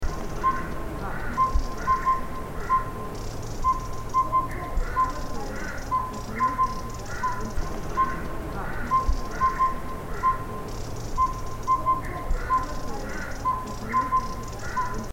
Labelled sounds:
Collared Owlet (Taenioptynx brodiei)
- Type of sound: call
- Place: Nainital, Uttarakhand, India
- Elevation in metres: 1750
- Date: 2016-03-12 17:30